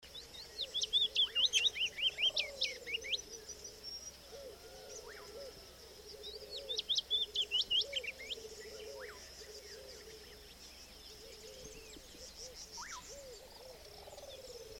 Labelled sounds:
Willow Warbler (Phylloscopus trochilus)
- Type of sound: song
- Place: Speke Bay Lodge, Tanzania
- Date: 2007-04-09